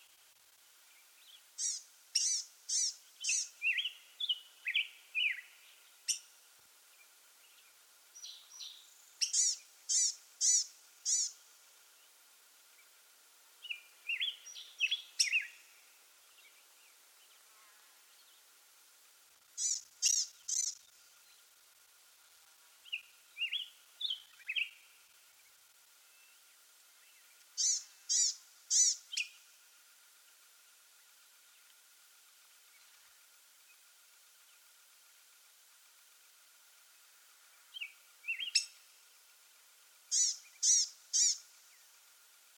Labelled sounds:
Blue-grey Gnatcatcher (Polioptila caerulea)